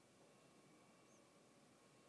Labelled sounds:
Spotted Flycatcher (Muscicapa striata)
- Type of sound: nocturnal flight call
- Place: Pó, Bombarral, Leiria, Portugal
- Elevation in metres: 40
- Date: 2020-09-07 03:21